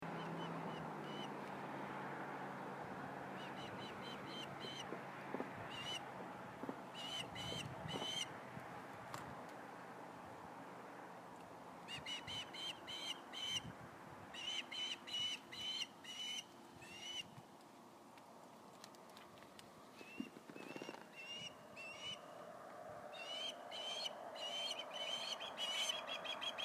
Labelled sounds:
Western Osprey (Pandion haliaetus)
- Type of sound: call
- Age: juvenile
- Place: Wisdom, Beaverhead County, Montana, United States
- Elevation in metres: 1800
- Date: 2015-08-10 13:30
- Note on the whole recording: Two adult-sized juvs in a nest on top of a telephone pole alongside the highway. One of the parents was guarding them from a pole nearby